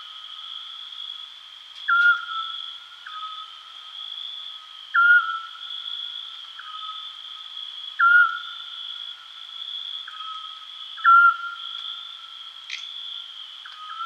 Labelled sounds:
Eurasian Scops Owl (Otus scops)
- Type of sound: song